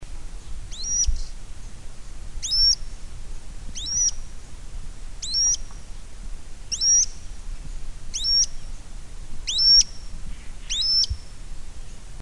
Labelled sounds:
Rock Earthcreeper (Ochetorhynchus andaecola)
- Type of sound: call
- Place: Sama, Corqui, Tarija, Bolivia
- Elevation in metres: 3300
- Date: 2005-02-02 9:30
- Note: Thanks to Niels Krabbe for ID